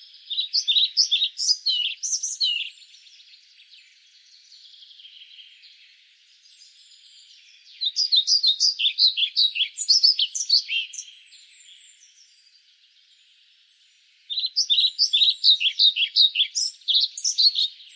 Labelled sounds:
European Pied Flycatcher (Ficedula hypoleuca)
- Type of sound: song